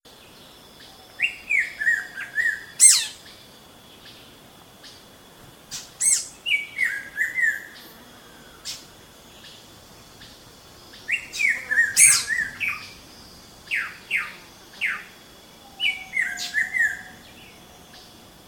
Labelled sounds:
Black-throated Grosbeak (Saltator fuliginosus)
- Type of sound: call, song
- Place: Reserva Natural Salto Morato, Guaraqueçaba, Paraná, Brazil
- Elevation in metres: 30
- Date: 2014-01-17 10:00